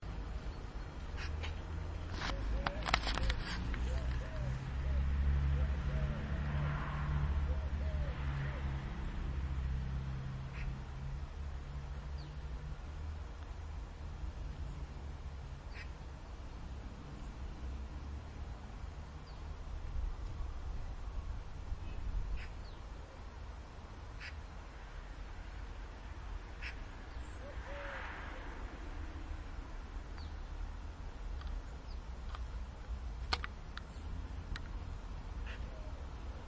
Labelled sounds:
Eurasian Magpie (Pica pica)
- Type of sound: call
- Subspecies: pica
- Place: Gmina Kęty (near Kęty), Powiat oświęcimski, Małopolskie, Poland
- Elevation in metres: 280
- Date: 2022-02-05 14:45